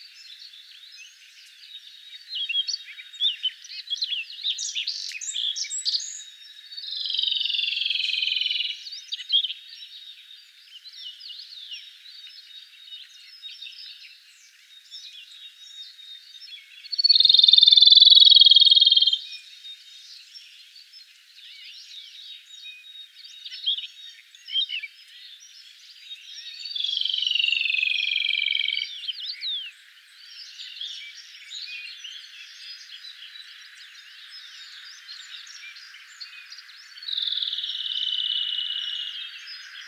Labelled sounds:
Rufous-tailed Robin (Larvivora sibilans)
- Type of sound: song